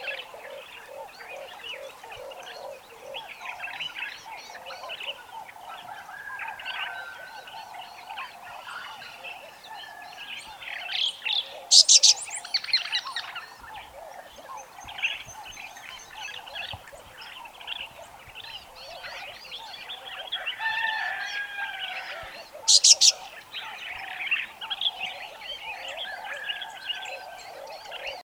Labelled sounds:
Yellow-vented Eremomela (Eremomela flavicrissalis)
- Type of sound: call